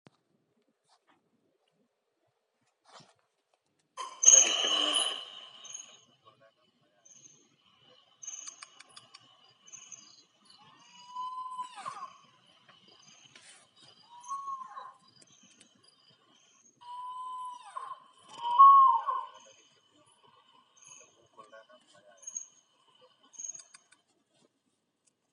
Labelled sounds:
Spot-bellied Eagle-Owl (Bubo nipalensis)
- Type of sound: call
- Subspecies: nipalensis
- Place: Payyavoor, Kannur, Kerala, India
- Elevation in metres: 80
- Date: 2024-02-09 19:30